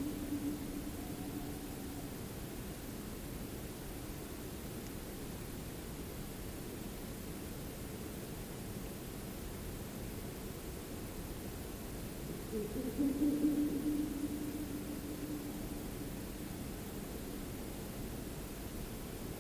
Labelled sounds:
Ural Owl (Strix uralensis)
- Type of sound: song